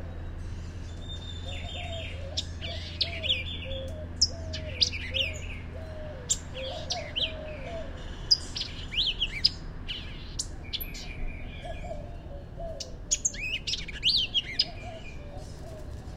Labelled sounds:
White-eyed Vireo (Vireo griseus)
- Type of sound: song